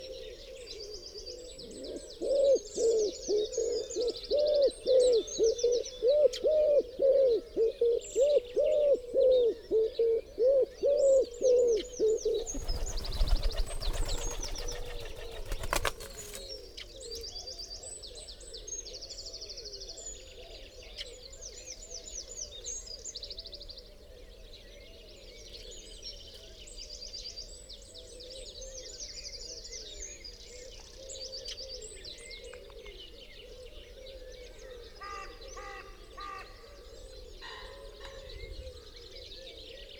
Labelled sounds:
Common Wood Pigeon (Columba palumbus)
- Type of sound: call
- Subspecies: palumbus
- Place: Great Britain (near Helperthorpe), North Yorkshire, England, United Kingdom
- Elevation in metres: 80
- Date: 2019-03-25 06:02
- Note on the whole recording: Wood pigeon call ... lavalier mics clipped to bush ... background noise